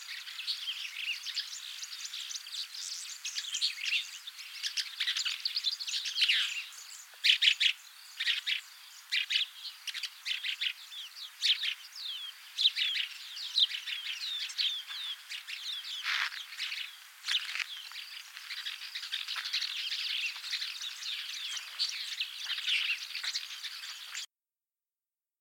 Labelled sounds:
South African Cliff Swallow (Petrochelidon spilodera)
- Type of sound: call